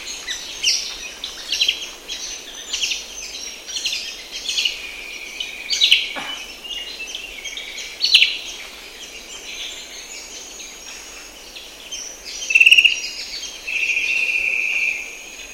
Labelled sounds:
Scaly-breasted Honeyeater (Lichmera squamata)
- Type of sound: call, song
- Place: Damar Island, Southwest Maluku, Indonesia
- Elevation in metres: 320
- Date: 2014-10-16 09:00